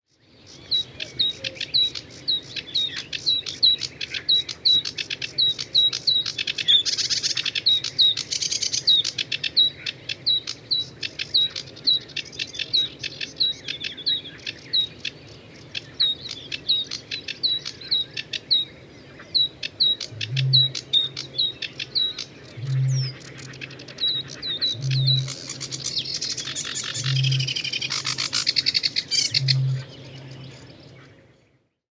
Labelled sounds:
Sedge Warbler (Acrocephalus schoenobaenus)
- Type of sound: song
- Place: Sala Municipality, Västmanland County, Sweden
- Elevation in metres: 60
- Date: 2022-06-06 04:30